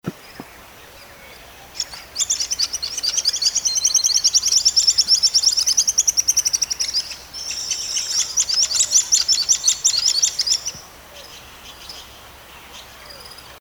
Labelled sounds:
Swallow-winged Puffbird (Chelidoptera tenebrosa)
- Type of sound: call
- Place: Rio Teles Pires. Ilha Ariosto, Brazil
- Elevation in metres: 240
- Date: 2018-08-15 08:00
- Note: 3 individuals chasing each other around, about 40ft away, possibly near nest area